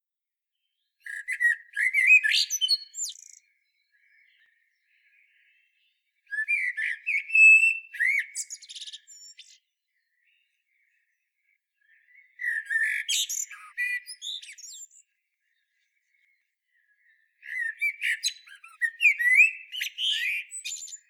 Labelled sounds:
Common Blackbird (Turdus merula)
- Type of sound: song
- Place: Essen-Werden, Ruhrgebiet, Nordrhein-Westfalen, Germany
- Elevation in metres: 90
- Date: 2017-03-25 05:28